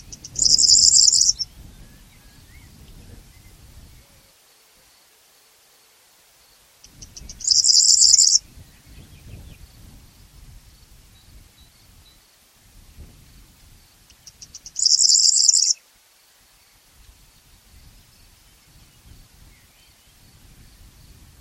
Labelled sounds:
Corn Bunting (Emberiza calandra)
- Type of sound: song